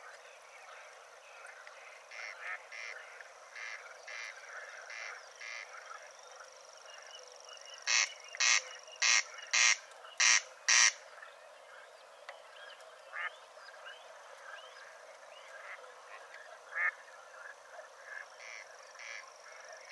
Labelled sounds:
Corn Crake (Crex crex)
- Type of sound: song